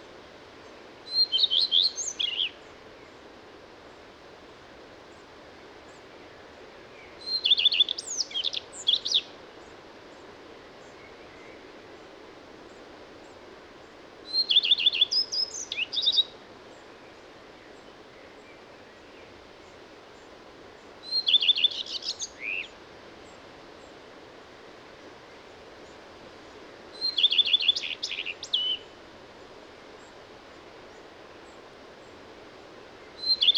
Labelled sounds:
Common Redstart (Phoenicurus phoenicurus)
- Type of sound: song